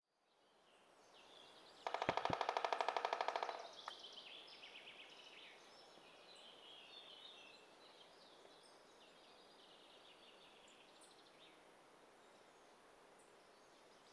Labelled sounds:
Eurasian Three-toed Woodpecker (Picoides tridactylus)
- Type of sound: drumming
- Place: Arrondissement de Pontarlier (near Chapelle-des-Bois), Doubs, Bourgogne-Franche-Comté, France
- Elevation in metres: 1200
- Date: 2023-06-16 09:00